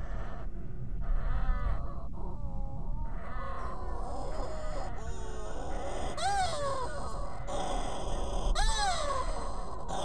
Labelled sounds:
Yelkouan Shearwater (Puffinus yelkouan)